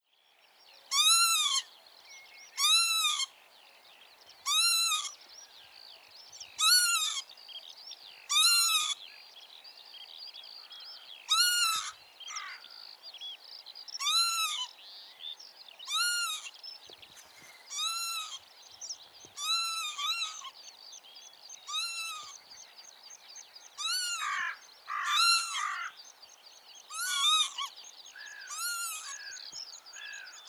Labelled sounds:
Northern Lapwing (Vanellus vanellus)
- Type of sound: alarm call
- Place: Coastal meadows near Põgari-Sassi, Estonia
- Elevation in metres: 0
- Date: 2021-06-04 08:00
- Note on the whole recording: Alarming pair. HPF